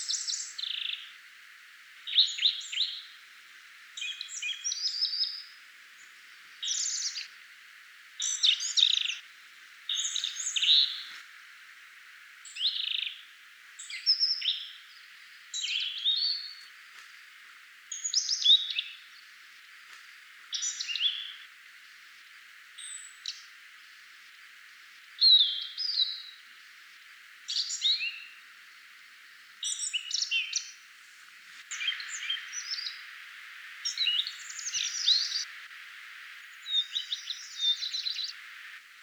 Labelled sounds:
Common Redstart (Phoenicurus phoenicurus)
- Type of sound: imitation